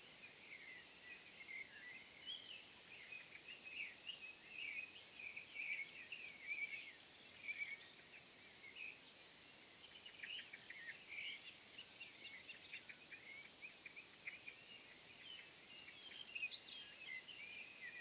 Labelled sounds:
Common Grasshopper Warbler (Locustella naevia)
- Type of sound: song